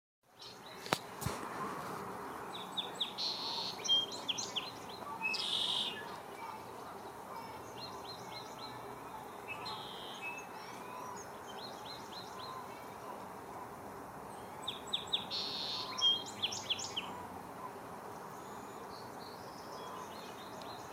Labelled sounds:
Song Sparrow (Melospiza melodia)
- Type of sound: song
- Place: Saanich (near Victoria), Capital, British Columbia, Canada
- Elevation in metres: 10
- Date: 2022-03-06 09:00
- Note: Song Sparrow at 0:02 and 0:15,Red-winged Blackbird at 0:05 and 0:09, Bewick's Wren at 0:07 and 0:11